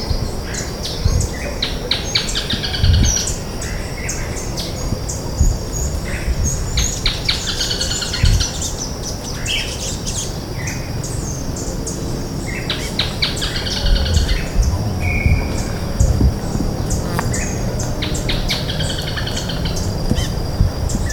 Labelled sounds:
Canebrake Groundcreeper (Clibanornis dendrocolaptoides)
- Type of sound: song